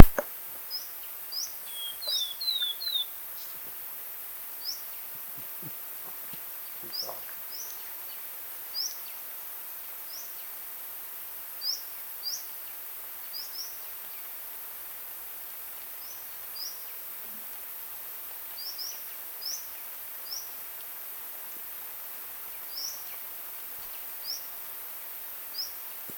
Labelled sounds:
Nimba Flycatcher (Melaenornis annamarulae)
- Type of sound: call, song
- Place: Atewa Ridge, Ghana
- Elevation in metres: 700
- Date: 2021-10-30 11:30